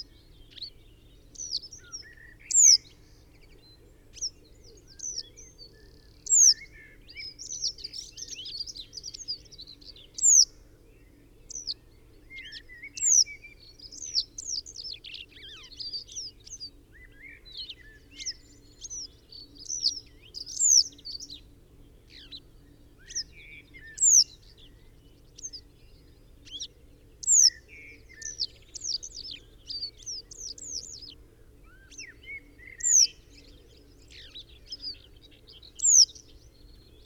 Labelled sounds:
Western Yellow Wagtail (Motacilla flava)